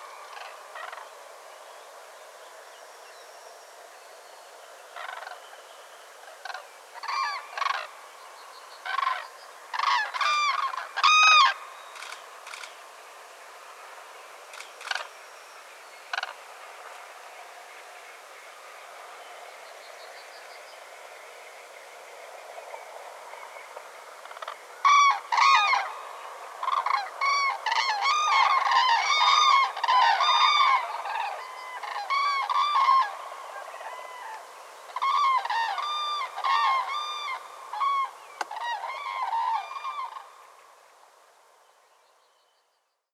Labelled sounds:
Common Crane (Grus grus)